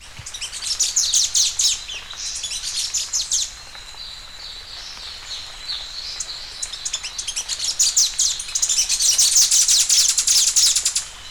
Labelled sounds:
Black-eared Hemispingus (Sphenopsis melanotis)
- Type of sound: chatter
- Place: San Isidro lodge, Napo, Ecuador
- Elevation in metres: 1800
- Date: 2006-02-14 09:00